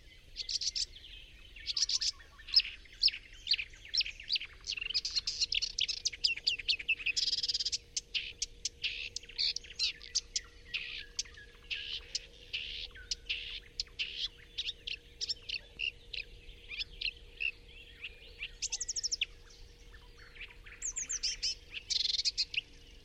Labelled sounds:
Marsh Warbler (Acrocephalus palustris)
- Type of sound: song